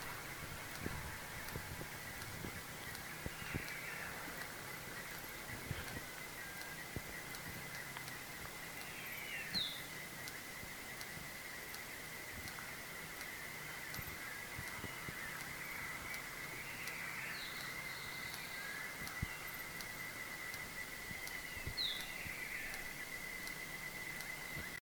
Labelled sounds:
Golden-faced Tyrannulet (Zimmerius chrysops)
- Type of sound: song